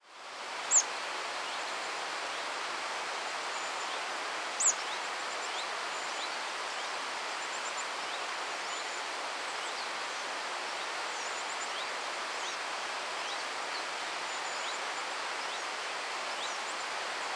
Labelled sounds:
Marsh Tit (Poecile palustris)
- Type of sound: call
- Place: Alleuze, Cantal, Auvergne Rhône-Alpes, France
- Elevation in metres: 750
- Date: 2016-04-09 19:45
- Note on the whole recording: A bird feeding on an oak tree. High-pass filtered (1500Hz, 6dB)